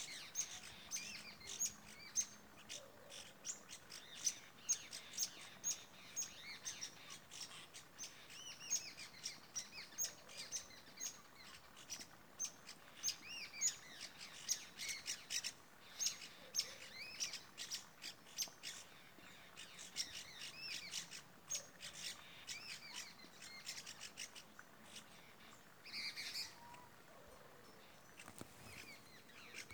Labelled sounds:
Streaked Laughingthrush (Trochalopteron lineatum)
- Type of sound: call